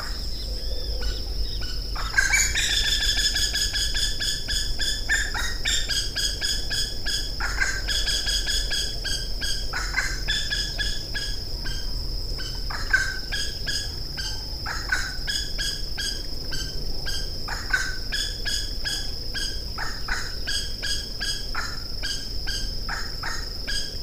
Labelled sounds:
Slaty-breasted Wood Rail (Aramides saracura)
- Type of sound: alarm call